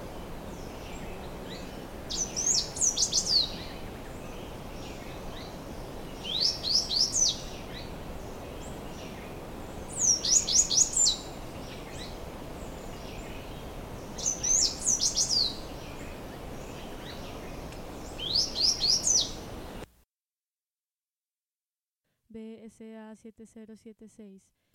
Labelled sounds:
Dusky-headed Brushfinch (Atlapetes fuscoolivaceus)
- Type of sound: song